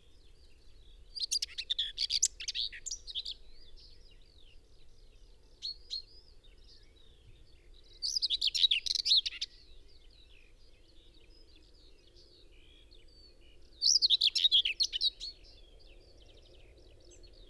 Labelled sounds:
Common Whitethroat (Curruca communis)
- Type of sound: song